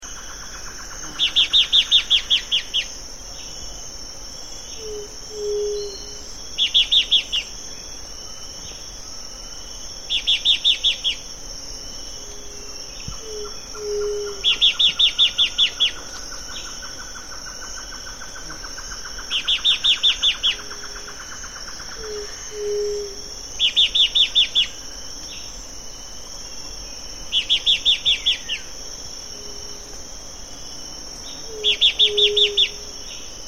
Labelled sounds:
Fuscous Flycatcher (Cnemotriccus fuscatus)
- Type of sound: (Probably alarm) calls
- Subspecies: bimaculatus
- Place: Guus Knijnenburg's Farm, Santa Cruz, Bolivia
- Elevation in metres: 275
- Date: 1994-02-13 7:15